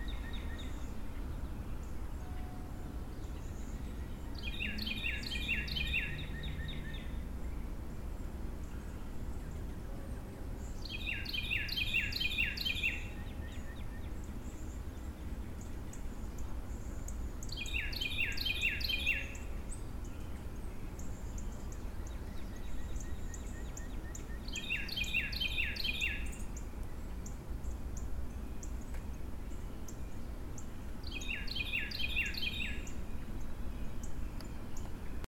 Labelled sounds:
Carolina Wren (Thryothorus ludovicianus)
- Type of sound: song